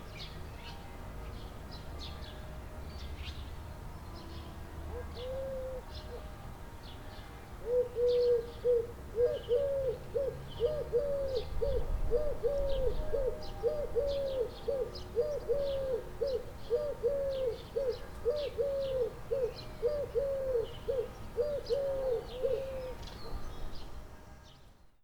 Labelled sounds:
Eurasian Collared Dove (Streptopelia decaocto)
- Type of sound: song